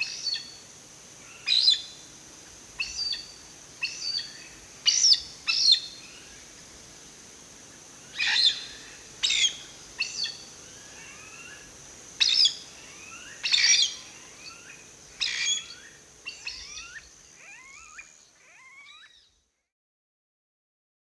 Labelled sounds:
Chestnut-eared Aracari (Pteroglossus castanotis)
- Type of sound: call